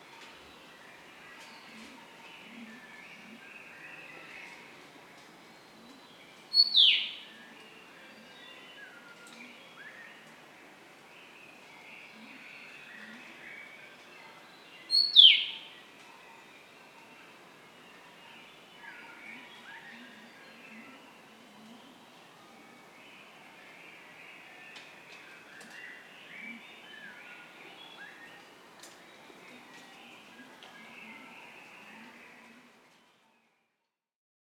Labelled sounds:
Buff-breasted Babbler (Pellorneum tickelli)
- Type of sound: song